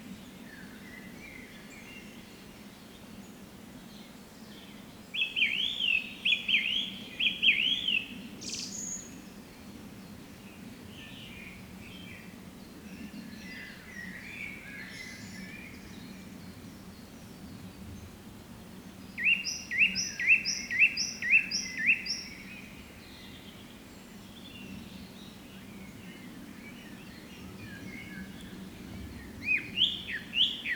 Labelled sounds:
Song Thrush (Turdus philomelos)
- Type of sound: song